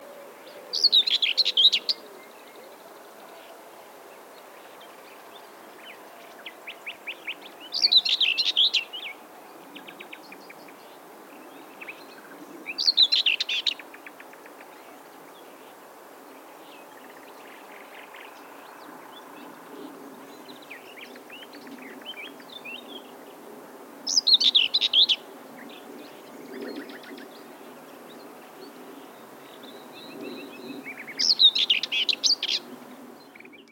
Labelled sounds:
Common Whitethroat (Curruca communis)
- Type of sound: song
- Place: Ried bei Kerzers, See, Fribourg, Switzerland
- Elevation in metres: 440
- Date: 2018-04-23 13:00